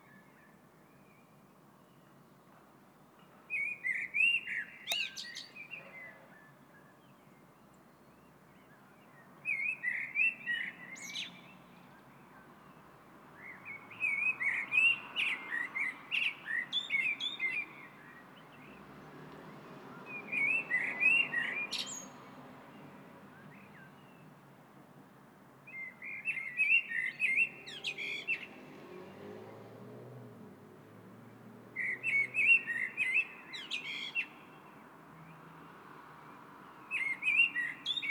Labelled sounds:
Common Blackbird (Turdus merula)